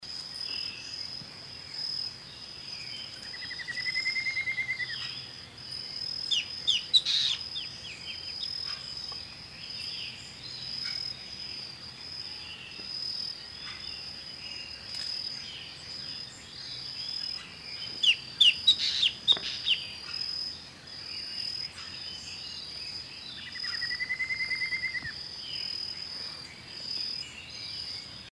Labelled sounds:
Rusty-breasted Antpitta (Grallaricula ferrugineipectus)
- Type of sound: song
- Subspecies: ferrugineipectus
- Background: Drymophila hellmayri (song), Psarocolius decumanus (calls), various unidentified (songs and calls)
- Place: Magdalena: San Lorenzo ridge, Sierra Nevada de Santa Marta, Colombia
- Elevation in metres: 1375
- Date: 2007-02-24 07:10
- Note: Edge of clearing in humid forest with coffee. Krabbe (2008) cut 4. Tape reference: A 614-627